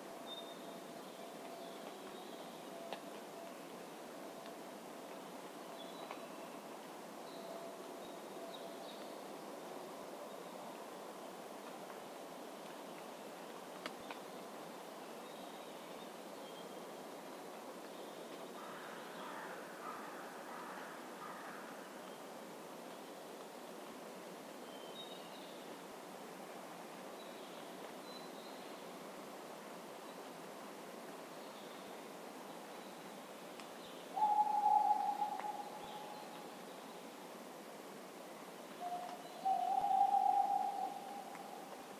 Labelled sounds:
Tawny Owl (Strix aluco)
- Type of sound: song